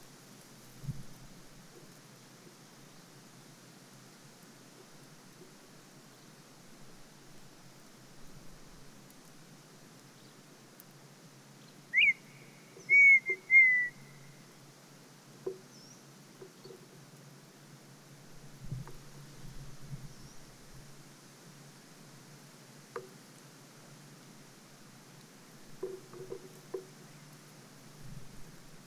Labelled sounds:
Red-winged Tinamou (Rhynchotus rufescens)
- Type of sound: song